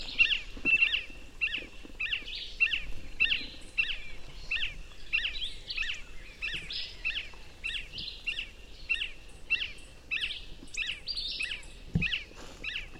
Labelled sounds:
Banded Quail (Philortyx fasciatus)
- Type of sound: song
- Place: Rancho las Trancas, Comala, Colima, Mexico
- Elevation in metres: 750
- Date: 2016-05-19 12:00